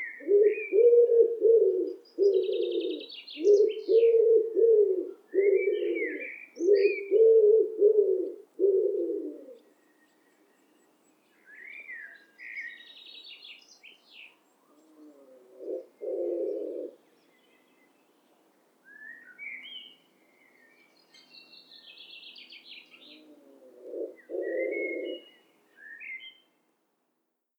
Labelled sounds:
Common Wood Pigeon (Columba palumbus)
- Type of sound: song